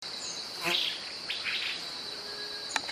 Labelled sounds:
Olivaceous Elaenia (Elaenia mesoleuca)
- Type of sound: song
- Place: São Mateus do Sul, Parana, Brazil
- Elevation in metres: 800
- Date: 2012-10-31 09:00